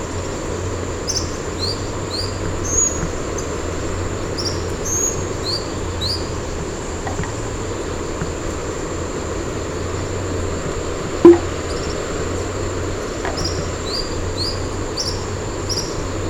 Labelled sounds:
Scaly-breasted Hummingbird (Phaeochroa cuvierii)
- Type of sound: song